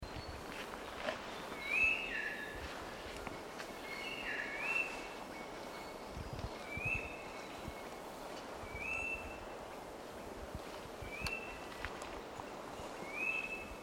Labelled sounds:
Brehm's Tiger Parrot (Psittacella brehmii)
- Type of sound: call
- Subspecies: pallida
- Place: "Ambua Lodge" area, Southern Highlands Province, Papua New Guinea
- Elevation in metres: 2740
- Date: 1996-08-11
- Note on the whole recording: Reference: NG4: 7:20-8:20